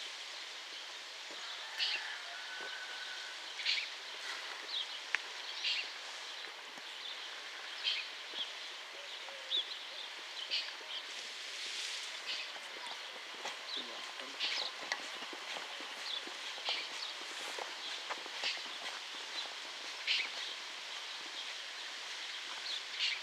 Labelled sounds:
Lesser Grey Shrike (Lanius minor)
- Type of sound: call